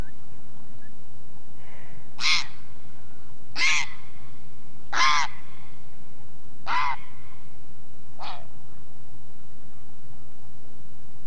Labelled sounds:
Grey Heron (Ardea cinerea)
- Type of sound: nocturnal flight call
- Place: Ballyvoge, Cork, County Cork, Ireland
- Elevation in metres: 50
- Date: 2021-10-20 03:00